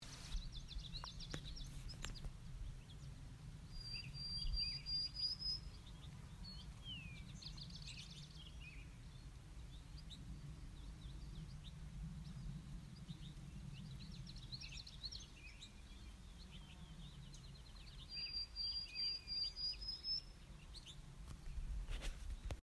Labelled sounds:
Prairie Warbler (Setophaga discolor)
- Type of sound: song
- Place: Machias (near Lime Lake), Cattaraugus County, New York, United States
- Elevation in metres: 600
- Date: 2017-07-16 16:30